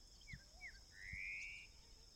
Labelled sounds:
Blue-grey Saltator (Saltator coerulescens)
- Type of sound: song
- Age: adult
- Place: Cañada de las Ovejas, Colón, Entre Ríos, Argentina
- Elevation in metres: 30
- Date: 2021-02-13 17:30